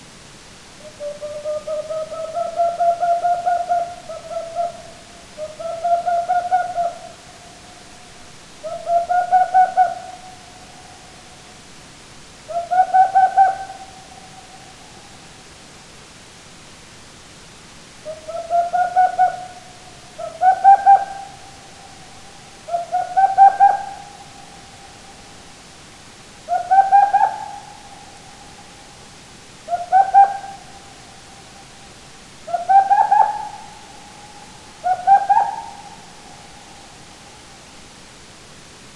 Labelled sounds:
Boreal Owl (Aegolius funereus)
- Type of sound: song
- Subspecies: funereus
- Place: SPA Puszcza nad Gwdą, Wałcz (near Nowa Wieś), Drawsko County, West Pomeranian Voivodeship, Poland
- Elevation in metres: 120
- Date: 2023-01-23 03:50